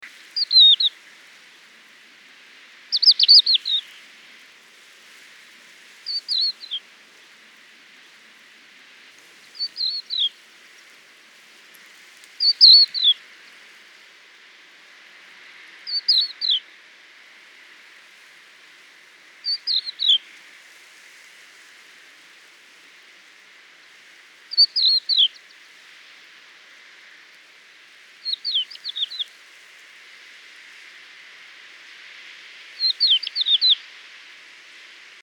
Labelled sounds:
Crested Lark (Galerida cristata)
- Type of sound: song
- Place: Dune du Perroquet, Zuydcoote, Hauts-de-France, France
- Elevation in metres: 10
- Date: 2019-05-16